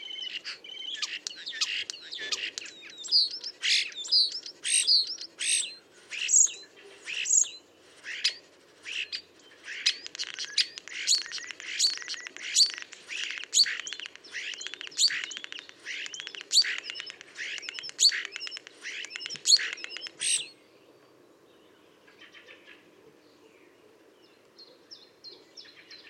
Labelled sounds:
Common Starling (Sturnus vulgaris)
- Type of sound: song